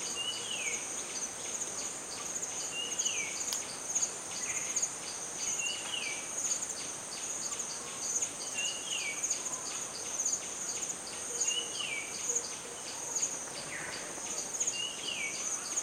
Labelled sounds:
Puff-throated Babbler (Pellorneum ruficeps)
- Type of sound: call